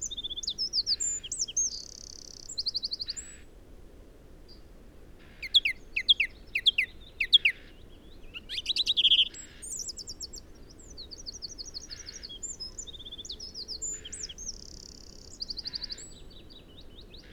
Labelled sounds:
Song Thrush (Turdus philomelos)
- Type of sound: song